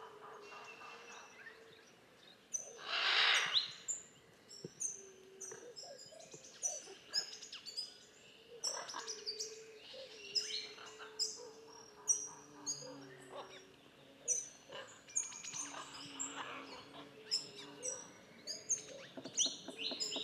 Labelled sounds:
Military Macaw (Ara militaris)
- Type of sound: call